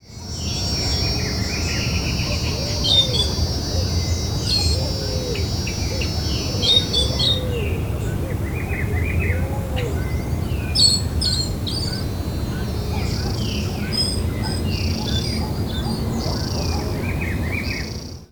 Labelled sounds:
Blacksmith Thrush (Turdus subalaris)
- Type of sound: song
- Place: Serra dos Cocais, Valinhos, São Paulo, Brazil
- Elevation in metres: 800
- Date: 2020-09-19 10:30